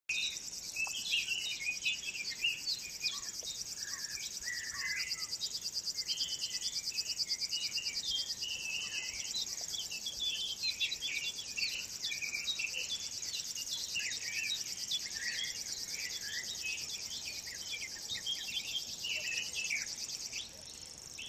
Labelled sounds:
River Warbler (Locustella fluviatilis)
- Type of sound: song
- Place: Dahme-Spreewald (near Heidesee), Brandenburg, Germany
- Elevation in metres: 30
- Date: 2018-07-03 04:30